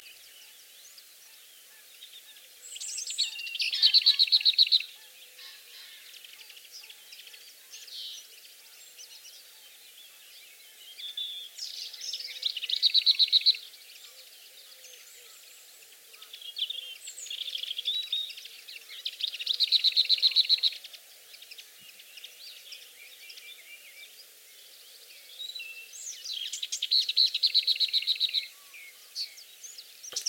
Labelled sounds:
Lesser Whitethroat (Curruca curruca)
- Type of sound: song
- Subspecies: curruca
- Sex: male
- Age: adult
- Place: Great Britain (near Great Massingham), Norfolk, England, United Kingdom
- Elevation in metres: 80
- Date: 2020-04-25 06:30